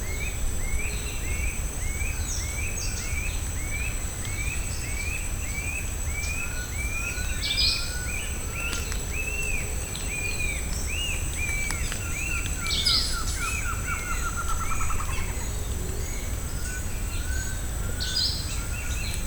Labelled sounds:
Black-breasted Puffbird (Notharchus pectoralis)
- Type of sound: song